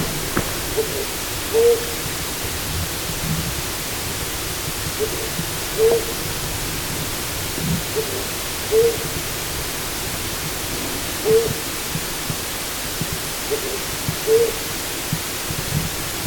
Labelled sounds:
Flammulated Owl (Psiloscops flammeolus)
- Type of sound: song
- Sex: male
- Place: Road 25S17, Greenhorn Mountains, Kern County, California, United States
- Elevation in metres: 2000
- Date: 2018-06-15 23:13
- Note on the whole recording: Recorded 1.3 miles south of Greenhorn Summit in an area with white fir, incense cedar, black oak, and scattered sugar pine and Jeffrey pine. Equipment: Sony PCM-M10 recorder, Sennheiser ME62 microphone, and a Telinga 22 inch parabolic dish. Edits to the file: trimmed and normalized to -3 dB